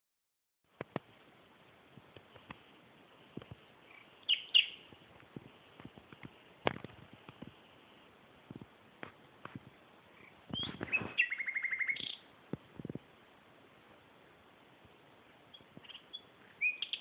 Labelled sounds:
Common Nightingale (Luscinia megarhynchos)
- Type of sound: song
- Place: Salthouse, United Kingdom
- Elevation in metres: 10
- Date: 2013-05-05 23:30
- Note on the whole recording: Recorded on the edge of Salthouse heath on a clear night. The bird was close to a road in thick vegetation